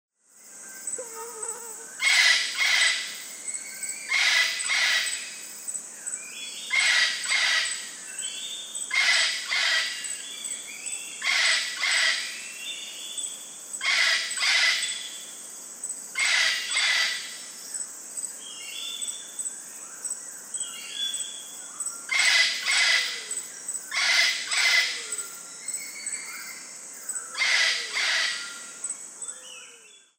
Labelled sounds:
Eclectus Parrot (Eclectus roratus)
- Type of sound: call
- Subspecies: polychloros
- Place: Nekiei, Wario River, East Sepik Province, Papua New Guinea
- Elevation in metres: 65
- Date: 2011-02-24 09:00